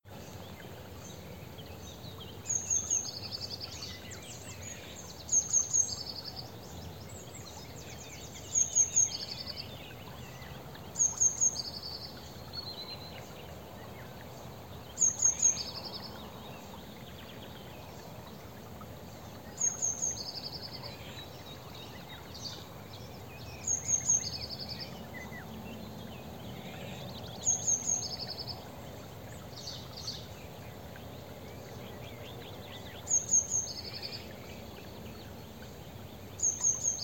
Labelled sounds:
Eurasian Blue Tit (Cyanistes caeruleus)
- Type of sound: song
- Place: Cuenca Alta del Manzanares (near Soto del Real), Madrid, Comunidad de Madrid, Spain
- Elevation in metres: 900
- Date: 2020-05-18 8:33